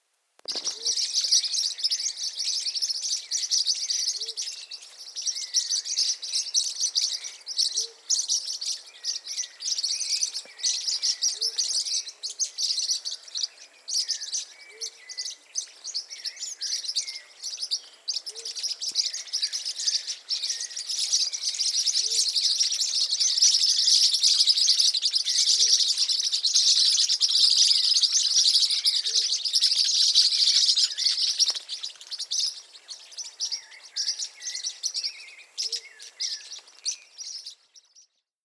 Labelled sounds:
Spectacled Parrotlet (Forpus conspicillatus)
- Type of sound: call
- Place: Mana Dulce, Cundinamarca, Colombia
- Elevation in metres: 380
- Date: 2018-07-21 17:30
- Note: calls from at least 8 perched birds